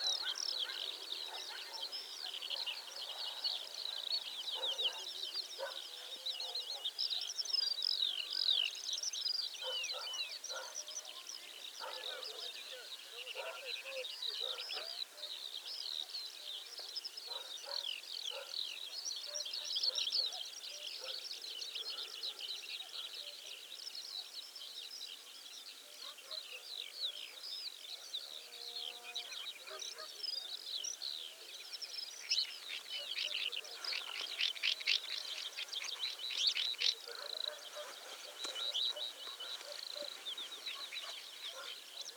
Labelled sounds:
Swinhoe's Snipe (Gallinago megala)